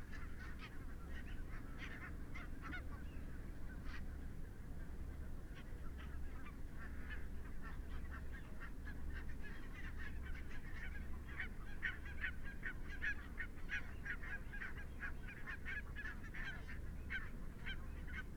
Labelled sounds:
Barnacle Goose (Branta leucopsis)